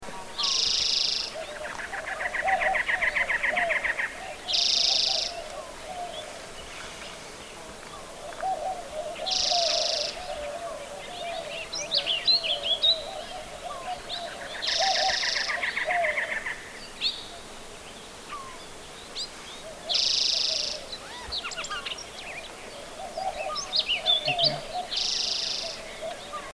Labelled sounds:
Spotted Towhee (Pipilo maculatus)
- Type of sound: song
- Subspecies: magnirostris
- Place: Sierra Las Pirras, Baja California Sur, Mexico
- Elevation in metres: 1000
- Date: 2015-05-01 07:58